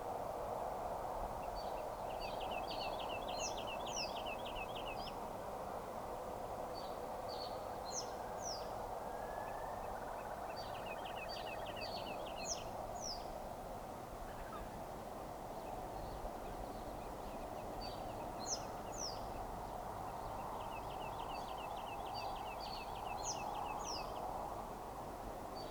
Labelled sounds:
Common Reed Bunting (Emberiza schoeniclus)
- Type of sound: song